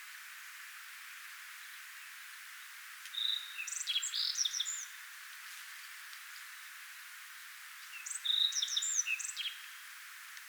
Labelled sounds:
Black-faced Bunting (Emberiza spodocephala)
- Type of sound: song